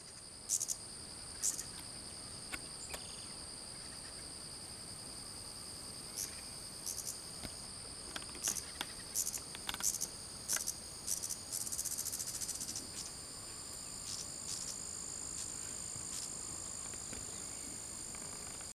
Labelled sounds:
Green-breasted Mountaingem (Lampornis sybillae)
- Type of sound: call
- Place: Montaña El Jilguero, Opatoro, Honduras
- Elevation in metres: 1720
- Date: 2012-07-12